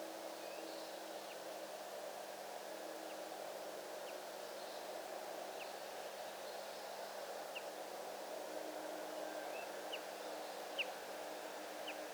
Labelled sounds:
Common Chaffinch (Fringilla coelebs)